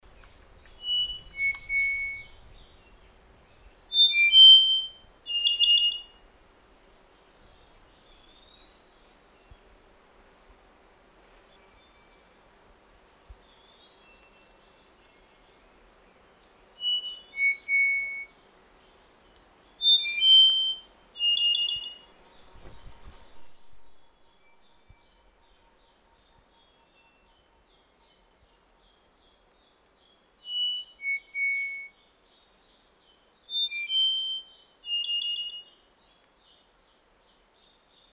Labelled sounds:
Black-faced Solitaire (Myadestes melanops)
- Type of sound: song
- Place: Panama Cerro Colorado, Comarca Ngobe-Bugle (formerly Chiriqui province), Panama
- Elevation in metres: 1600
- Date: 2011-04-28